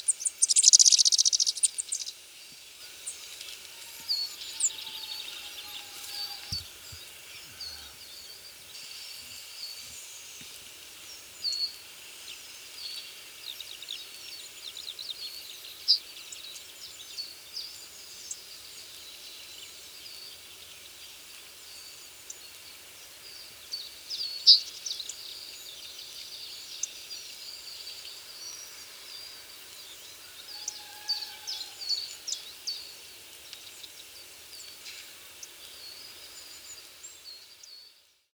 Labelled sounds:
Cirl Bunting (Emberiza cirlus)